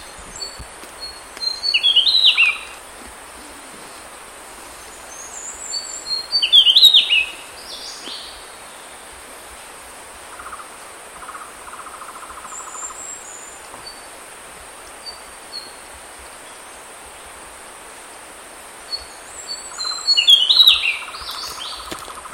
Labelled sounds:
Javan Tesia (Tesia superciliaris)
- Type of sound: song
- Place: Gunung Gede National Park, Java, Indonesia
- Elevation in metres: 1800
- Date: 2014-09-30 15:00